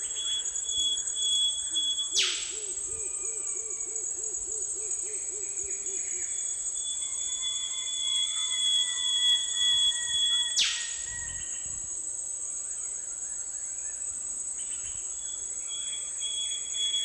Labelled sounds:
Blue Jewel-babbler (Ptilorrhoa caerulescens)
- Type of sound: song